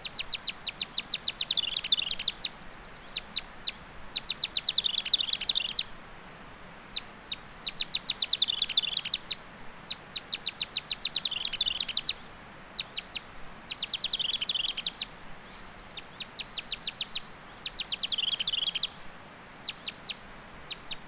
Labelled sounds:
Buff-winged Cinclodes (Cinclodes fuscus)
- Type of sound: song